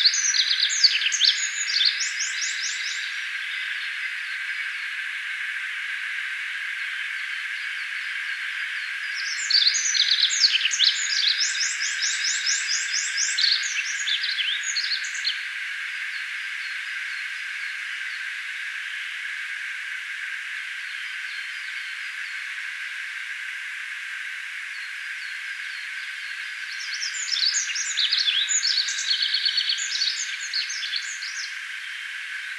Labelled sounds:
Olive-backed Pipit (Anthus hodgsoni)
- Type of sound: song